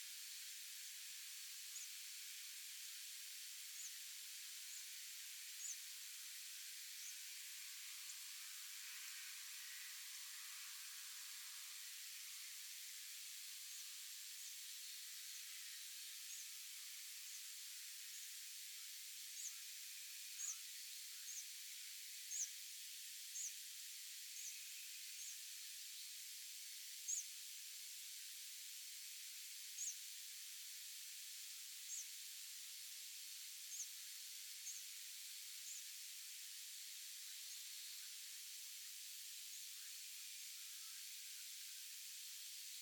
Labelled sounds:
Hawfinch (Coccothraustes coccothraustes)
- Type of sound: flight call, nocturnal flight call
- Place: Bekemaheerd, Groningen, Groningen, Netherlands
- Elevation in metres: 0
- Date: 2022-05-19 03:30